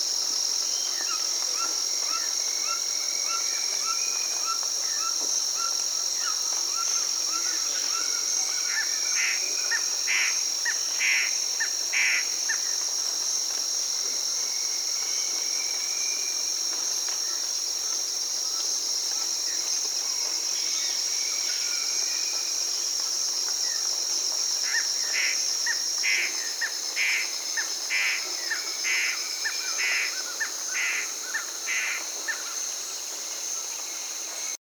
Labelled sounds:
Grey Antbird (Cercomacra cinerascens)
- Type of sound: song